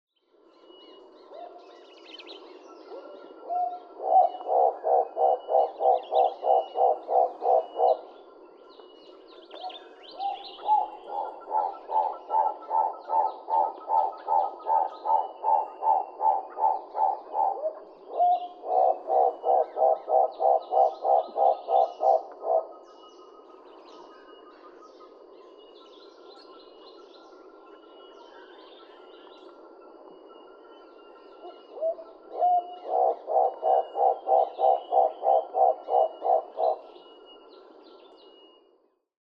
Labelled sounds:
Black-billed Turaco (Tauraco schuettii)
- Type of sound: song
- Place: Buhoma, Bwindi Impenetrable Forest, Uganda
- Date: 2022-06-26 08:00